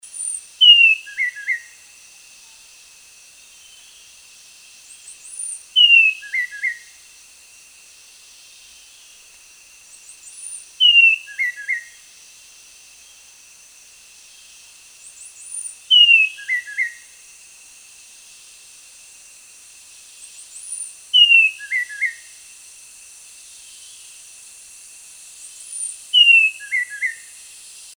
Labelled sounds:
White-breasted Wood Wren (Henicorhina leucosticta)
- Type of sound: song
- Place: Puerto Viejo de Sarapiqui, Sarapiqui, Heredia Province, Costa Rica
- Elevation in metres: 70
- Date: 2014-05-17 10:30